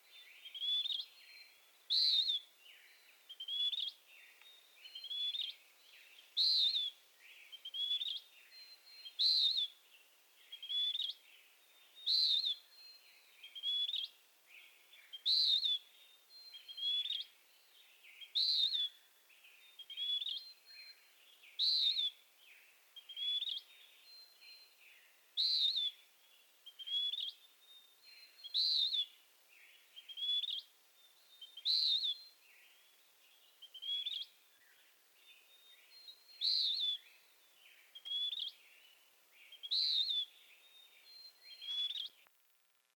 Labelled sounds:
Western Wood Pewee (Contopus sordidulus)
- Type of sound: dawn song